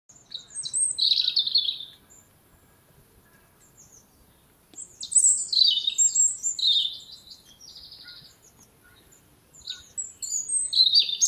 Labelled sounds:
European Robin (Erithacus rubecula)
- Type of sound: song
- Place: Dahme-Spreewald (near Heidesee), Brandenburg, Germany
- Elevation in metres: 40
- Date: 2018-03-11 08:58